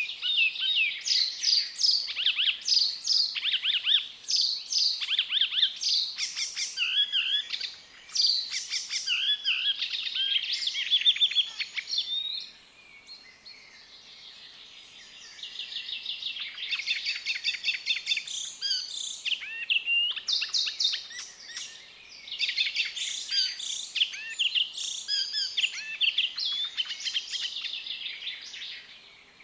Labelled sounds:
Icterine Warbler (Hippolais icterina)
- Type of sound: song